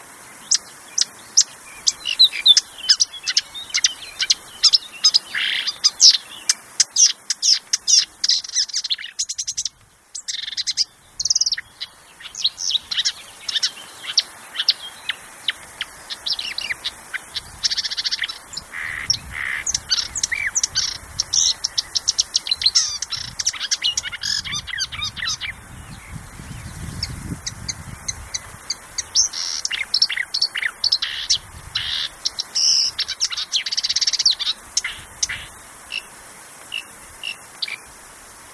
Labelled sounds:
Marsh Warbler (Acrocephalus palustris)
- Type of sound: song